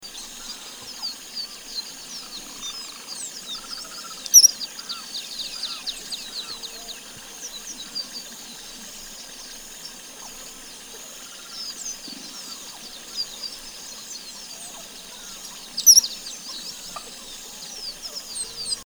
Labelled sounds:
White-headed Marsh Tyrant (Arundinicola leucocephala)
- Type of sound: call
- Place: Lagoa da Confusão, Tocantins, Brazil
- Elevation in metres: 180
- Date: 2016-03-09 17:30
- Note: adult male